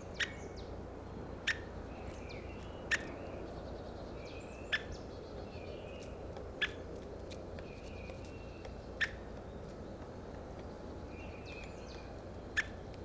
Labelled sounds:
White-backed Woodpecker (Dendrocopos leucotos)
- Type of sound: call